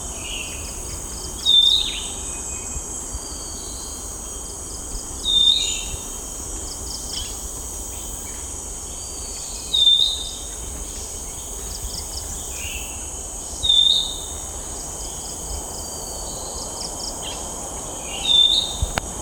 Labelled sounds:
Malayan Black-capped Babbler (Pellorneum nigrocapitatum)
- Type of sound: call, song
- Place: Lenggor, Mersing District (near Kahang), Johor, Malaysia
- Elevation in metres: 60
- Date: 2022-05-15 08:47